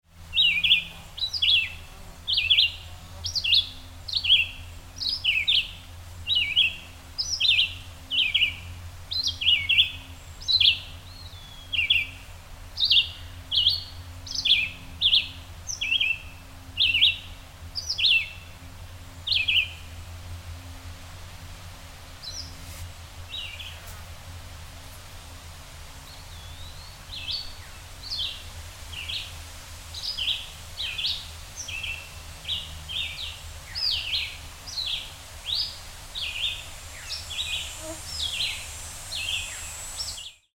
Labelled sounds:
Red-eyed Vireo (Vireo olivaceus)
- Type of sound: song
- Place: Cambridge, Hamilton Division, Ontario, Canada
- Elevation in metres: 280
- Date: 2019-07-13 10:10
- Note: On territory in the low canopy